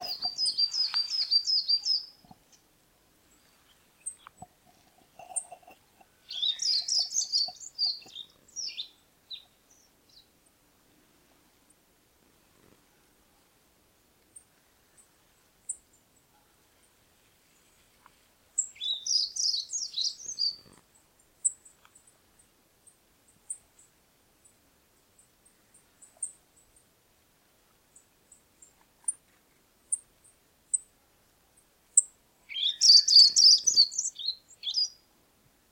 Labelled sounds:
Grey Bunting (Emberiza variabilis)
- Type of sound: call, song
- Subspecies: variabilis
- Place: Below Mt Shiroyama, Takao, Tokyo, Japan
- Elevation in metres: 550
- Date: 2014-04-01 07:20